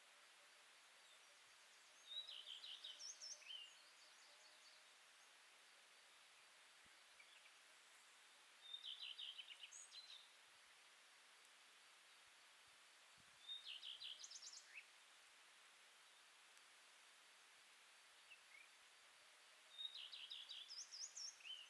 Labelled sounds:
Common Redstart (Phoenicurus phoenicurus)